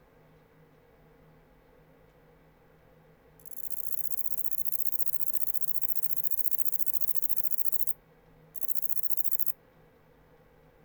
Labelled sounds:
Bicolorana bicolor
- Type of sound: calling song
- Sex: male
- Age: adult
- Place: Lyulin Mt., Vladaya gorge, E of Kurlezh settlement, Bulgaria
- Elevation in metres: 800
- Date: 2009-07-20 18:50
- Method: studio recording